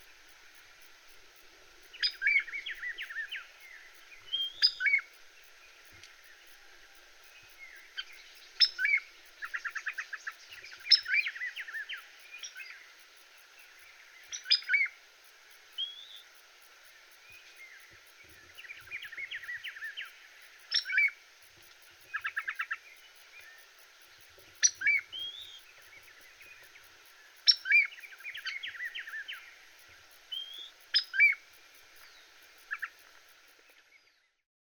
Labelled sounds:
Groove-billed Ani (Crotophaga sulcirostris)
- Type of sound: song